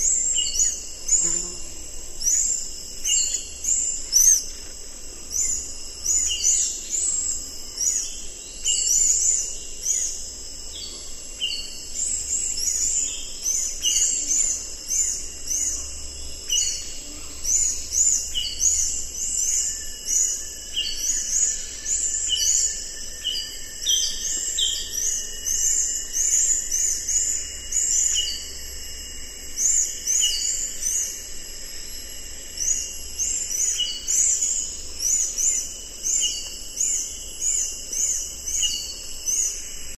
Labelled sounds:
Brown Barbet (Caloramphus fuliginosus)
- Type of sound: call